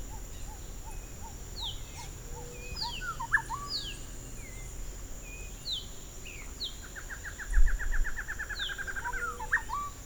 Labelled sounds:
Black-bellied Wren (Pheugopedius fasciatoventris)
- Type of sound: song